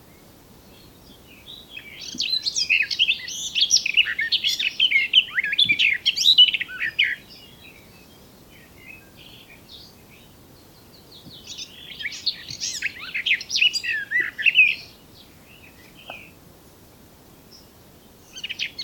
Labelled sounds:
Garden Warbler (Sylvia borin)
- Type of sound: song
- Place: Communauté de communes de Sélestat (near Sélestat), Bas-Rhin, Grand Est, France
- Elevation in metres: 170
- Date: 2017-05-01 11:35